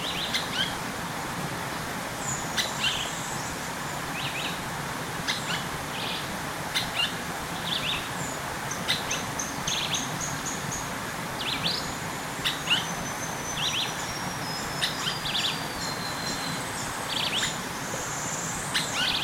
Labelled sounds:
White-eyed Foliage-gleaner (Automolus leucophthalmus)
- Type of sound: call